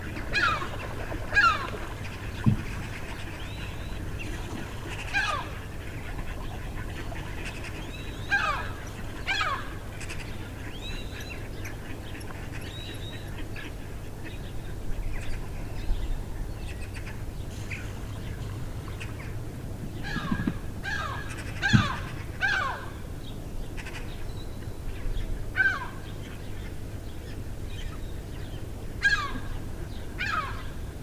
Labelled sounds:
Lesser Black-backed Gull (Larus fuscus)
- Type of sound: call
- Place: 's-Gravenzande, Westland, Zuid-Holland, Netherlands
- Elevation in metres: 0
- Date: 2021-06-12 06:42